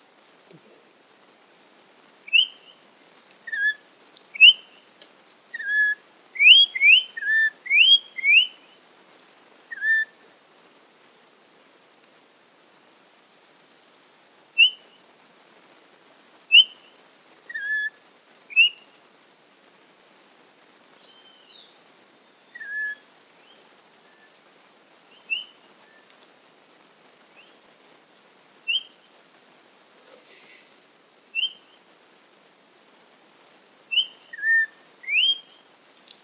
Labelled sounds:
Orange-backed Troupial (Icterus croconotus)
- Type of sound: call, song
- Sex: female, male
- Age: adult
- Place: Parque Nacional de Ilha Grande, São Jorge do Patrocínio, Paraná., Brazil
- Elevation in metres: 380
- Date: 2022-05-13 08:30
- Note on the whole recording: Bird feeding Inga sp fruits